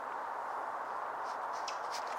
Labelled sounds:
Red Fox Sparrow (Passerella iliaca)
- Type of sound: call
- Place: Nahanton Park, Newton, Middlesex County, Massachusetts, United States
- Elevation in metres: 30
- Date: 2015-11-15 16:30